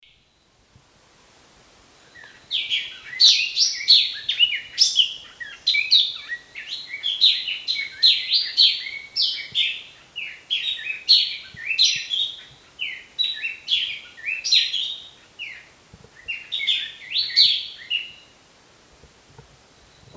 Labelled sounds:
Annam Limestone Babbler (Gypsophila annamensis)
- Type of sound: song
- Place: Cuc Phuong National Park, Nho Quan District, Ninh Binh province, Vietnam
- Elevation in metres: 300
- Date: 2013-02-23 00:00